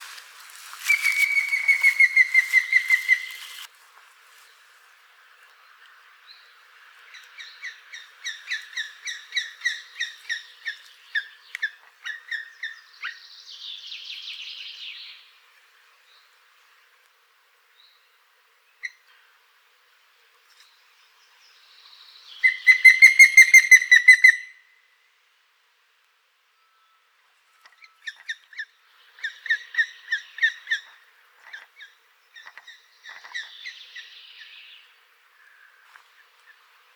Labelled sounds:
Grey-headed Woodpecker (Picus canus)
- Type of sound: call, song
- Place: Tulcea, Comuna Ceatalchioi, Județul Tulcea, Romania
- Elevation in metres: 0
- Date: 2014-05-03 19:00